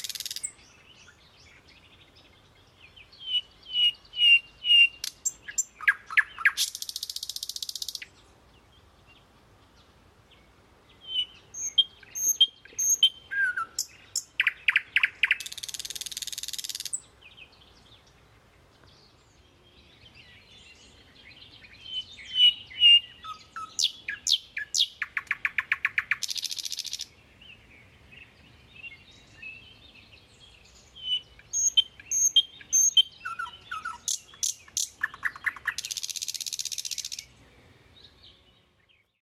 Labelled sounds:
Thrush Nightingale (Luscinia luscinia)
- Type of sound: song